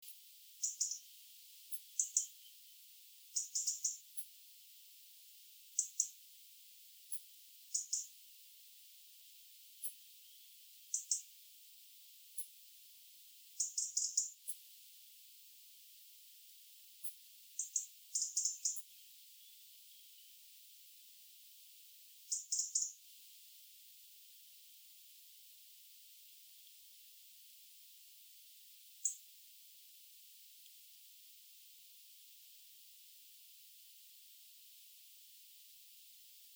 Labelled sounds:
European Robin (Erithacus rubecula)
- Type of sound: call
- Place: Augsburg, Siebentischwald, east of past Behringer Hof, Germany
- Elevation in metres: 500
- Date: 2017-08-22 13:30